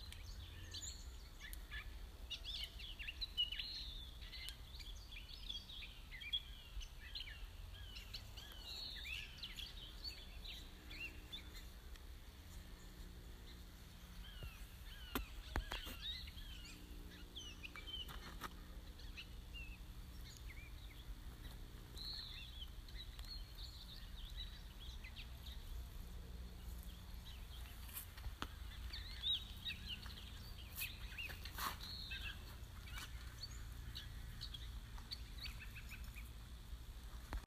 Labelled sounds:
Grey Catbird (Dumetella carolinensis)
- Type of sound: song